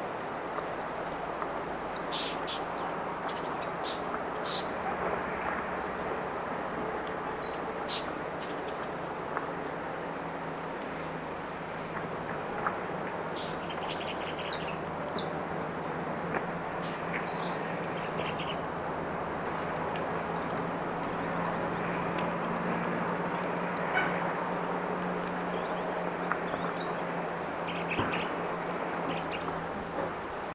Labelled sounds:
White-tailed Nuthatch (Sitta himalayensis)
- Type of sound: call